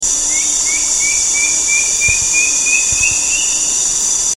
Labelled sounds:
Philippine Drongo-Cuckoo (Surniculus velutinus)
- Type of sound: song
- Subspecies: velutinus
- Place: PICOP, Bislig, Mindanao, Philippines
- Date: 2009-05-04 14:00
- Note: Often split as Philippine Drongo, this bird did not respond at all to xc39631 recorded on Palawan